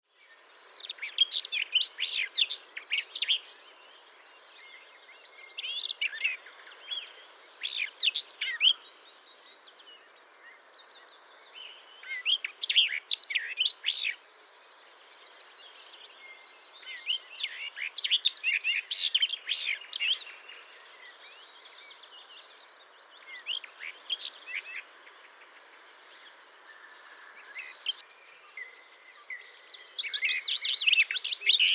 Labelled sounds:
Barred Warbler (Curruca nisoria)
- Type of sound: song
- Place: Stora Karlsö, Gotland, Sweden
- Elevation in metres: 30
- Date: 2019-06-04 05:58